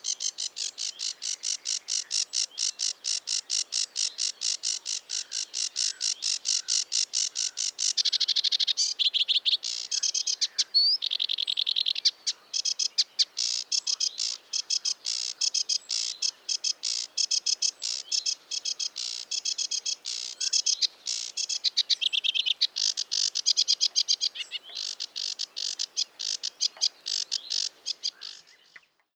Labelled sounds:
Sedge Warbler (Acrocephalus schoenobaenus)
- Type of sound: song